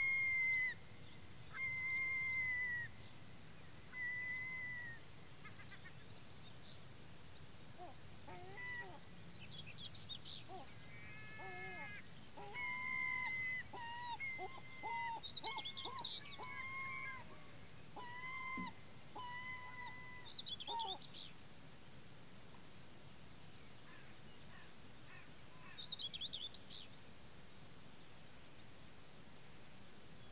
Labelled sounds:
European Herring Gull (Larus argentatus)
- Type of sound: flight call